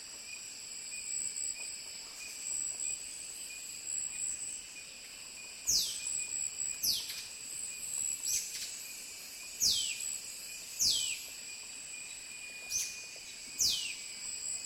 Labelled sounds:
Fulvous Shrike-Tanager (Lanio fulvus)
- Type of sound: song